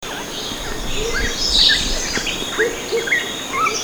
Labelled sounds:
Rufous-backed Wren (Campylorhynchus capistratus)
- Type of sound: song
- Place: PN Santa Rosa, Guanacaste, Costa Rica
- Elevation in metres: 300
- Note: sub-song by fledged juvenile approx 3 weeks after hatching